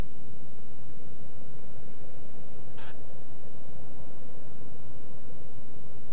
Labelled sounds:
Common Snipe (Gallinago gallinago)
- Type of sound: nocturnal flight call
- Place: Tacumshane, Wexford, County Wexford, Ireland
- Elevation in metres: 0
- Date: 2021-12-17 00:00